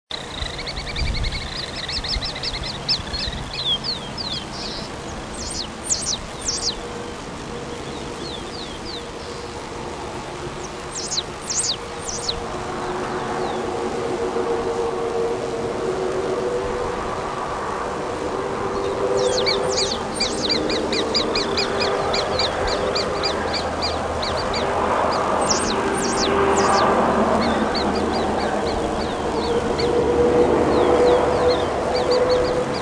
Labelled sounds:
Common Miner (Geositta cunicularia)
- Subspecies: fissirostris
- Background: Band-tailed Sierra-finch (song)_Rufous-collared Sparrow (song)
- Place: Peñablanca, Chile
- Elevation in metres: 300
- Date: 2008-10-14 08:00
- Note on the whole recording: singing and calling birds